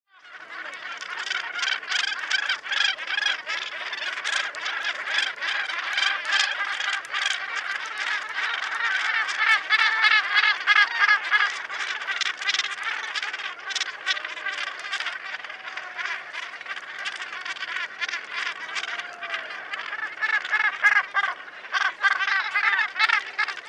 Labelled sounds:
Cape Gannet (Morus capensis)
- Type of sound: call
- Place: Lambert's Bay, Western Cape, South Africa
- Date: 2017-09-23 12:00
- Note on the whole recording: Calls at a large breeding colony